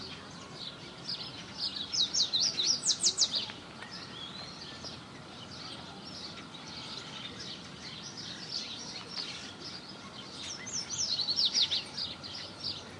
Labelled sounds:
Mangrove Warbler (Setophaga petechia)
- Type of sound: song
- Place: Laguna de Zacapu, Michoacán, Mexico
- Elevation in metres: 2000
- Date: 2013-05-22 12:03